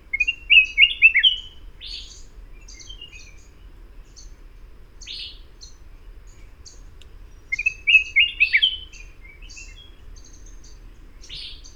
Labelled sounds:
Flame-throated Bulbul (Rubigula gularis)
- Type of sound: call